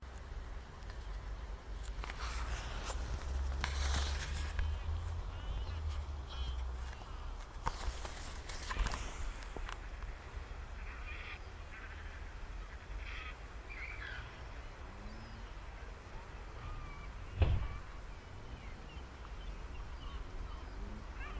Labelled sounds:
Caspian Gull (Larus cachinnans)
- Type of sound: alarm call, call, flight call
- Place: Porąbka, Powiat bielski, Śląskie, Poland
- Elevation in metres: 300
- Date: 2021-12-28 12:00